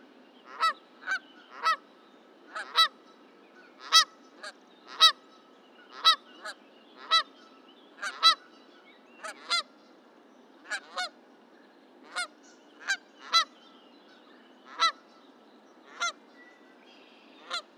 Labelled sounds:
Canada Goose (Branta canadensis)